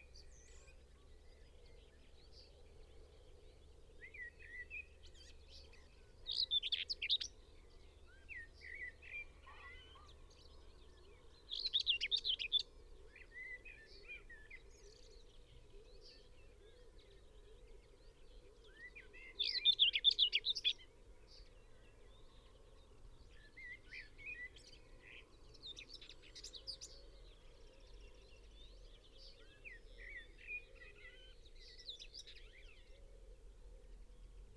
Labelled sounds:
Common Whitethroat (Curruca communis)
- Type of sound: song